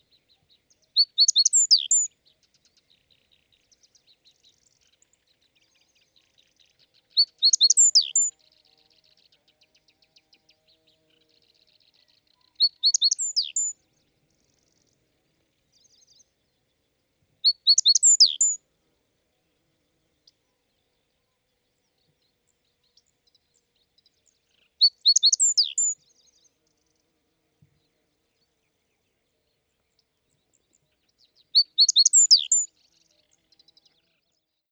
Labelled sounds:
Japanese Reed Bunting (Emberiza yessoensis)
- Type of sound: song